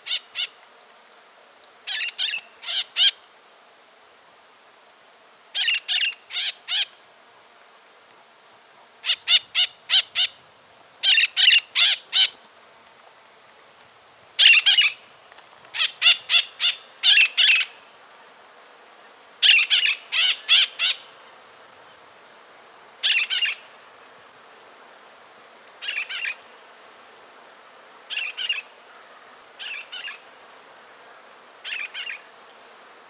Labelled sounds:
White-eyed Parakeet (Psittacara leucophthalmus)
- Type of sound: flight call